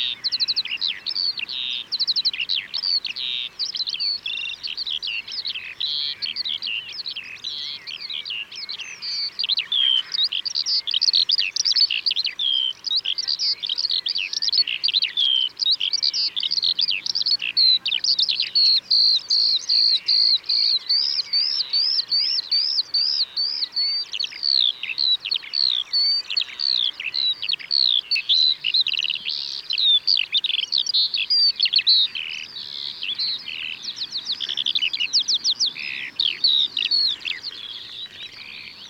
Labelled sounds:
Eurasian Skylark (Alauda arvensis)
- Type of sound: song